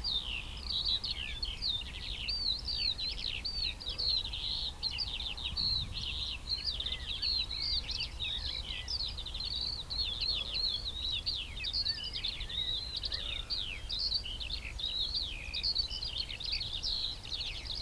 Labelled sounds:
Eurasian Skylark (Alauda arvensis)
- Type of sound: song